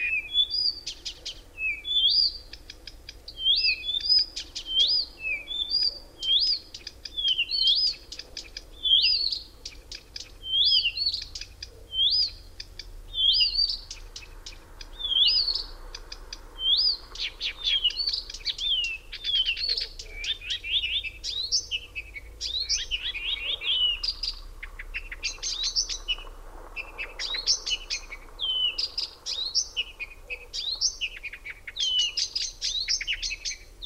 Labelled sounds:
Blyth's Reed Warbler (Acrocephalus dumetorum)